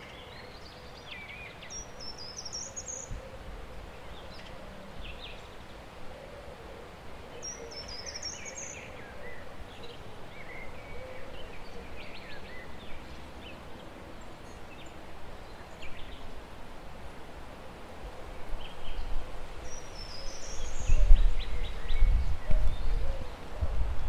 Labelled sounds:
Short-toed Treecreeper (Certhia brachydactyla)